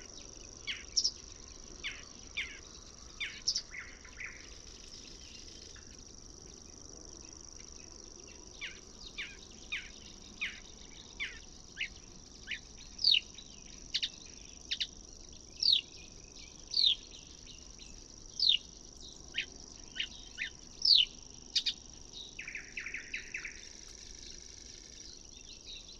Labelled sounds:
Marsh Warbler (Acrocephalus palustris)